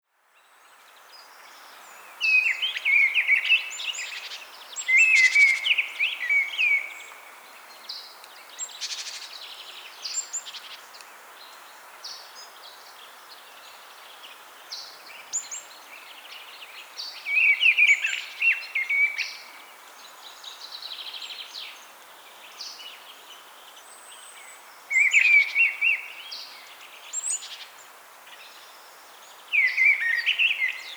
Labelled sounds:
Mistle Thrush (Turdus viscivorus)
- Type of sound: song
- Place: Naturpark Stromberg-Heuchelberg, Baden-Württemberg, Germany
- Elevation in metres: 400
- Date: 2015-03-01
- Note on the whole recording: Afternoon in mixed forest